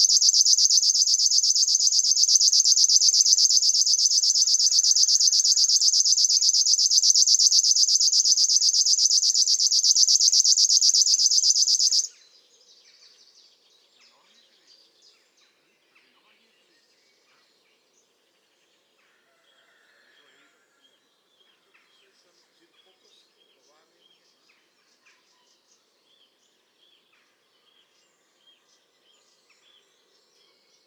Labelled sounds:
River Warbler (Locustella fluviatilis)
- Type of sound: song